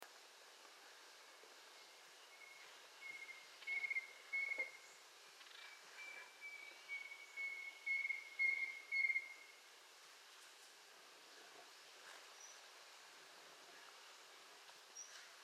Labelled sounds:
Eared Quetzal (Euptilotis neoxenus)
- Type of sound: call, song
- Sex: female, male
- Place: Cave Creek Canyon, Main Fork, Chiricahua Mountains, Cochise County, Arizona, United States
- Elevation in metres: 1500
- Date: 2020-09-28 06:03
- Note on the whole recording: 1st of two recordings (other is XC592598); location was below bridge below SWRS; certainly two birds "singing" and one calling; whether three birds are present is unclear (saw male and female later; there are three if females do not "sing" and some observers have reported three in view at once); of the singing birds, a close one and a distant one; much ugliness from arriving cars, beeps from digital devices, etc., somewhat filtered; the close bird flew farther away during this; interval shortened at 5:00 for more song, including some "whisper song"; despite ugliness, also some good material